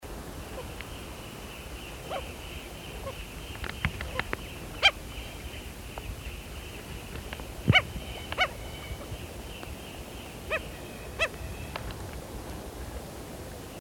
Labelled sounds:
White-backed Stilt (Himantopus melanurus)
- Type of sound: flight call
- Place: Jujuy: Lagunilla de Pozuelos, Argentina
- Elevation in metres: 3765
- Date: 2009-03-20
- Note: Tape ref. A 631-635